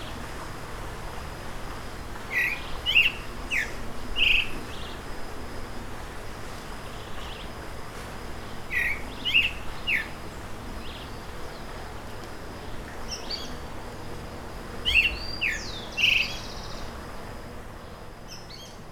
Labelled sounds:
Creamy-bellied Thrush (Turdus amaurochalinus)
- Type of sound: song